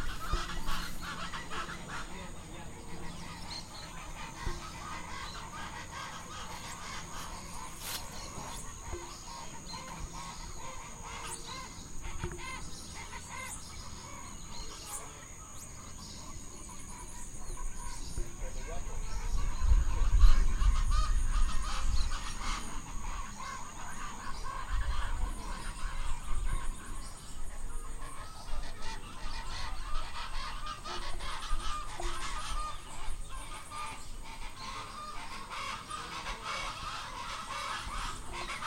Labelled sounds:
Chestnut-winged Chachalaca (Ortalis garrula)
- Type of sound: song